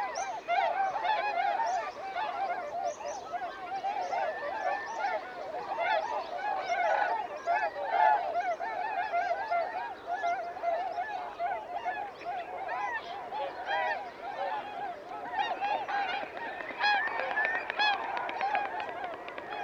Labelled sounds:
Tundra Swan (Cygnus columbianus)
- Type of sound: flight call